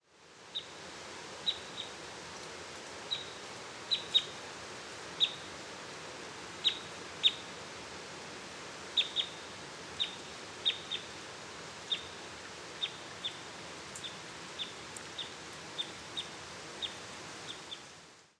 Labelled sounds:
Parrot Crossbill (Loxia pytyopsittacus)
- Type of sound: flight call
- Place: Kåddis, Umeå, Västerbottens län, Sweden
- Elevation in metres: 60
- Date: 2023-07-15 07:30
- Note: SNR 28dB (ISO/ITU). Call type N21